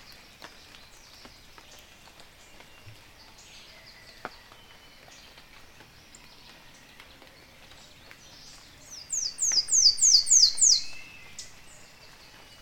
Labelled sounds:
Golden-crowned Warbler (Basileuterus culicivorus)
- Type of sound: song